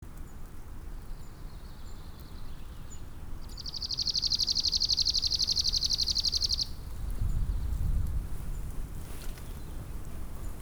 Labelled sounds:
Arctic Warbler (Phylloscopus borealis)
- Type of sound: song
- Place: Noyabrsk, Gorod Noyabr'sk, Yamalo-Nenetskiy, Russian Federation
- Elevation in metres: 100
- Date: 2018-06-11 05:30